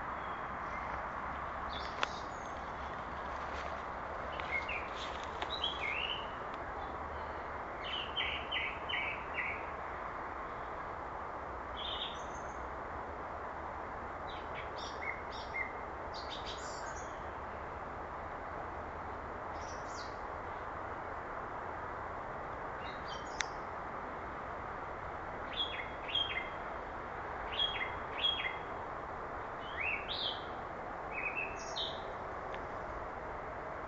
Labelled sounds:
Song Thrush (Turdus philomelos)
- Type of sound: song